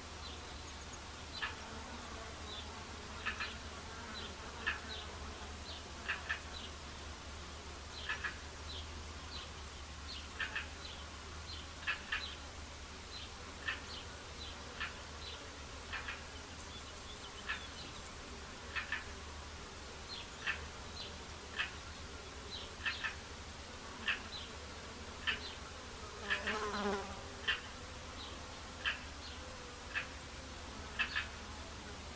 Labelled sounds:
European Roller (Coracias garrulus)
- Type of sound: call